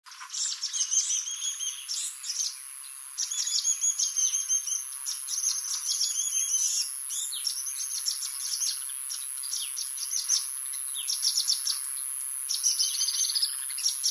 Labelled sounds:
Grey-breasted Prinia (Prinia hodgsonii)
- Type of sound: call, song
- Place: Tambon Ton Thong Chai, Amphoe Mueang Lampang, Chang Wat Lampang, Thailand
- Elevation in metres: 280
- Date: 2017-09-10 10:00
- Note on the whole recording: one group of bird about 6-7 birds